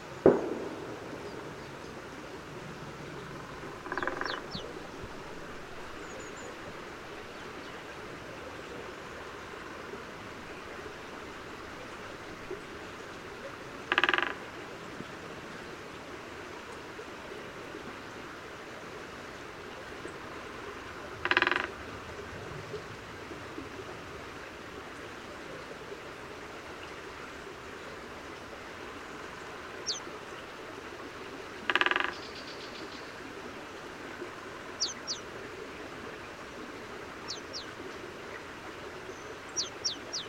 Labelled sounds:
Great Spotted Woodpecker (Dendrocopos major)